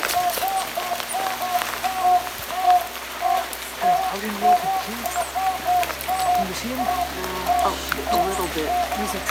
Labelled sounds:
Toucan Barbet (Semnornis ramphastinus)
- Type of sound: duet
- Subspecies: ramphastinus
- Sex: female, male
- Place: Bellavista Cloud Forest Lodge, Pichincha, Ecuador
- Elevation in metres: 2200
- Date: 2019-01-14 11:10
- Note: Pair in a tree dueting and a juvenile in same tree quiet. Along the road near Bellavista CF Lodge